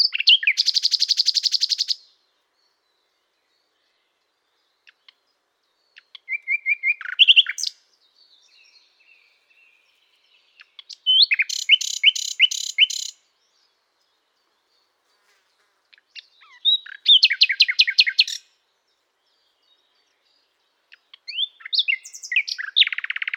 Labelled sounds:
Common Nightingale (Luscinia megarhynchos)
- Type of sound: song